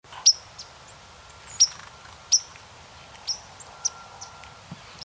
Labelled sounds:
White-throated Sparrow (Zonotrichia albicollis)
- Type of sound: call
- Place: Occoquan Bay NWR, Prince William County, Virginia, United States
- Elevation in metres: 0
- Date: 2018-12-03 11:00
- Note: About 25ft away in marshy grassland